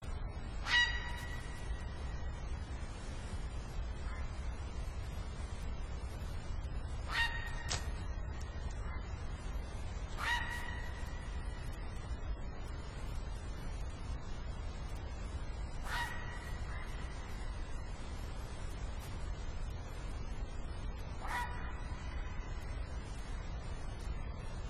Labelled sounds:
Grey Heron (Ardea cinerea)
- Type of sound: nocturnal flight call
- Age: adult
- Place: Orava water reservoir, Trstená, Tvrdošín District, Žilina Region, Slovakia
- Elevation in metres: 600
- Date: 2021-03-30 22:00